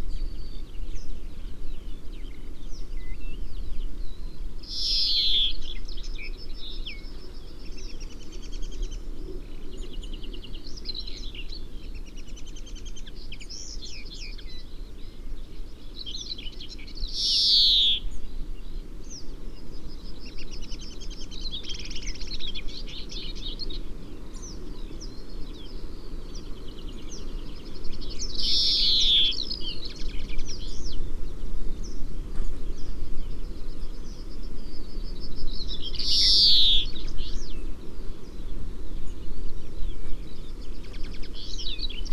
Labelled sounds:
European Greenfinch (Chloris chloris)
- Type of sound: call